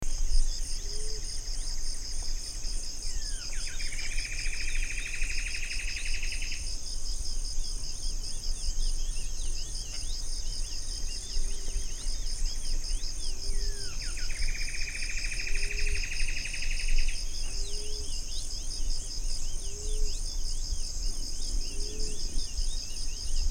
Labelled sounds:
Common Paradise Kingfisher (Tanysiptera galatea)
- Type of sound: song
- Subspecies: browningi
- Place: Foli, Halmahera, Indonesia
- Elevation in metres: 130
- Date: 2009-09-01